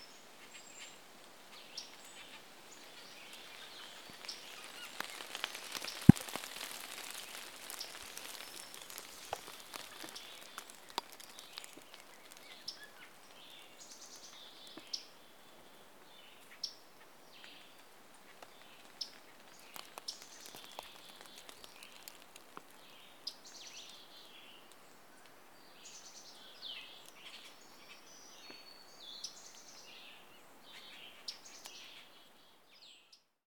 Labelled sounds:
Canada Jay (Perisoreus canadensis)
- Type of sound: call